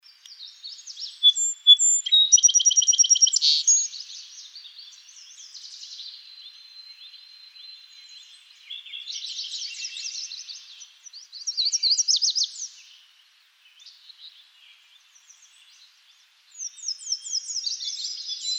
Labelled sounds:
Song Sparrow (Melospiza melodia)
- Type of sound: song
- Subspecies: juddi
- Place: Swan Lake Provincial Park, British Columbia, Canada
- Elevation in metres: 750
- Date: 2014-06-14 05:27